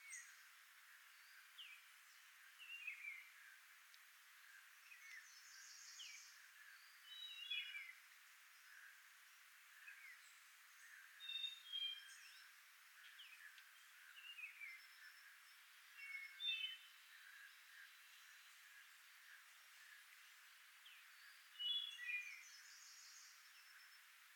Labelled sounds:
Speckled Nightingale-Thrush (Catharus maculatus)
- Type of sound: song